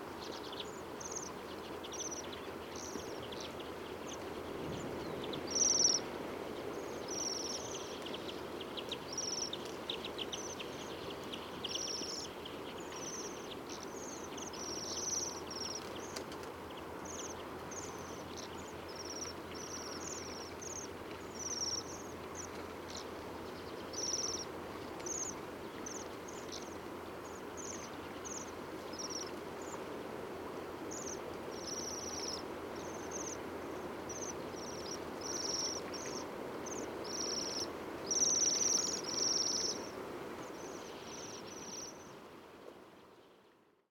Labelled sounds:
Bohemian Waxwing (Bombycilla garrulus)
- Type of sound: call